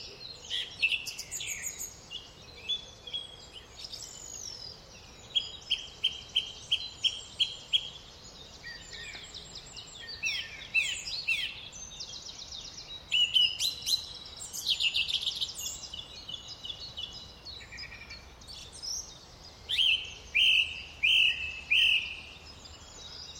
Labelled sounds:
Song Thrush (Turdus philomelos)
- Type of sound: song